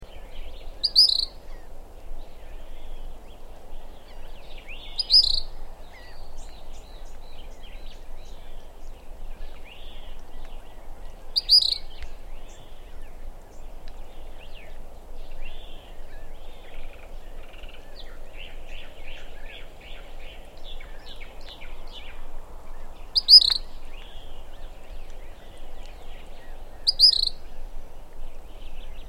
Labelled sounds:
Grey Kingbird (Tyrannus dominicensis)
- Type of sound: song
- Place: Andros, Bahamas
- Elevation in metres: 10
- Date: 2010-04-30 07:00